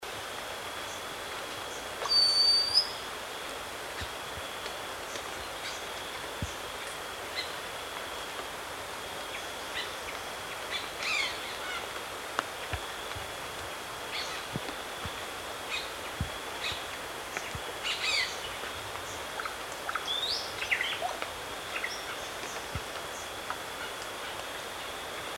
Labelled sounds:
Red-bellied Grackle (Hypopyrrhus pyrohypogaster)
- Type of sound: call
- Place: Antioquia: Mesenia, Colombia
- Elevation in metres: 2250
- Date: 2004-08-23 06:40
- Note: At first Pipreola aureopectus?. Tape ref. A 27-33